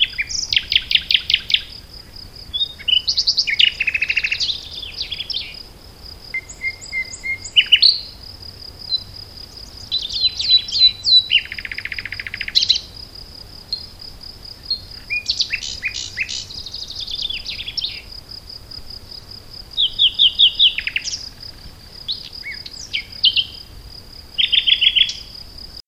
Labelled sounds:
Common Nightingale (Luscinia megarhynchos)
- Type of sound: song